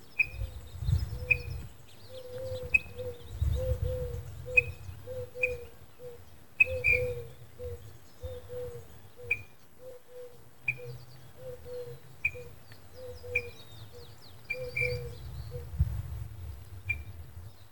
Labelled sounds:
Ash-throated Flycatcher (Myiarchus cinerascens)
- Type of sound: call